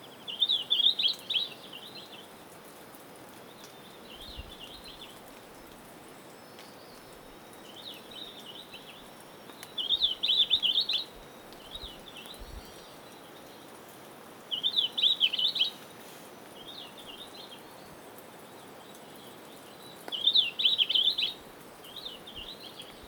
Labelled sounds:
White-browed Bush Robin (Tarsiger indicus)
- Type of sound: song
- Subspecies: formosanus
- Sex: male
- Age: adult
- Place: Taiwan, Chiayi County, Taiwan Province
- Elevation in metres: 2900
- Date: 2020-05-28 09:27